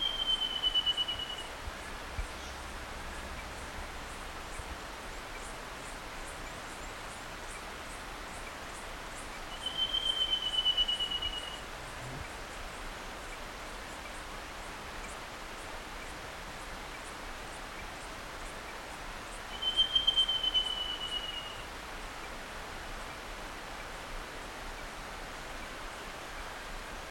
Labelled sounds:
Slaty-crowned Antpitta (Grallaricula nana)
- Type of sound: song